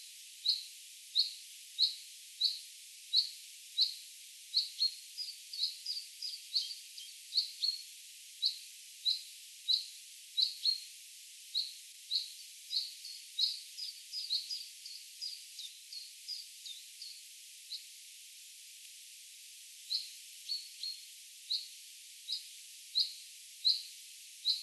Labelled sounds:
Common Chaffinch (Fringilla coelebs)